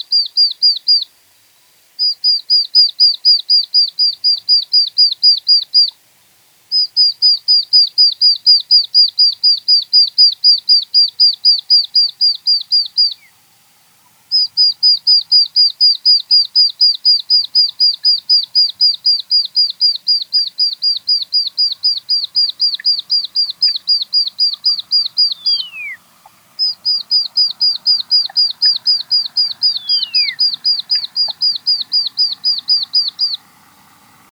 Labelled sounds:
Rufous-eared Warbler (Malcorus pectoralis)
- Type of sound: song